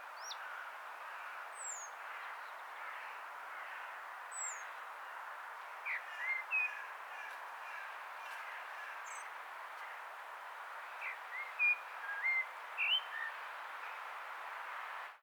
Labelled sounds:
Common Blackbird (Turdus merula)
- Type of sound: subsong